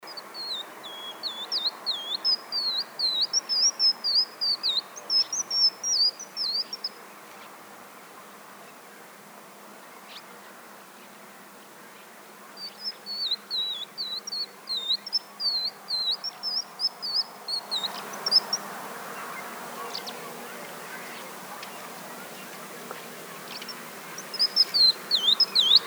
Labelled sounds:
Indian Spotted Creeper (Salpornis spilonota)
- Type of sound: song
- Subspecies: spilonotus
- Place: Northeast of Tal Chappar, Rajasthan, India
- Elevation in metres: 300
- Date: 2014-01-13 08:53
- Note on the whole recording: This species, now rare, seems to like mature natural Acacia groves